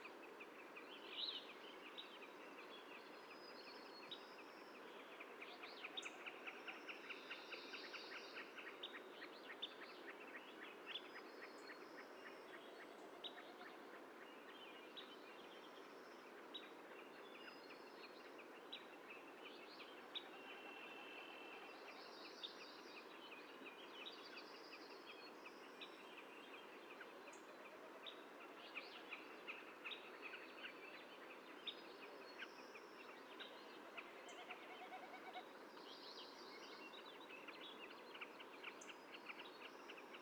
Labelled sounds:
Wilson's Snipe (Gallinago delicata)
- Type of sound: song